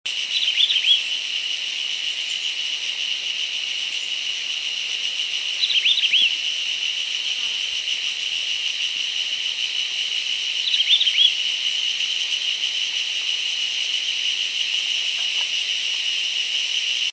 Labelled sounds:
Chin Hills Wren-Babbler (Spelaeornis oatesi)
- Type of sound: song
- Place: Kanpetlet, Mindat, Chin State, Myanmar
- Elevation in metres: 1880
- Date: 2018-04-03 09:00